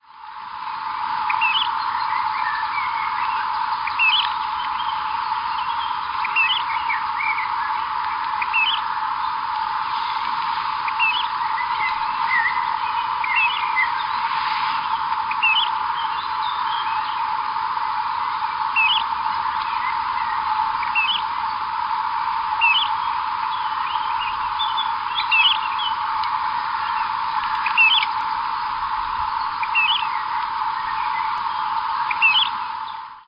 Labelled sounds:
Woodlark (Lullula arborea)
- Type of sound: alarm call
- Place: Mölndal, Mölndal Municipality, Västra Götaland County, Sweden
- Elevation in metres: 100
- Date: 2022-05-19 06:00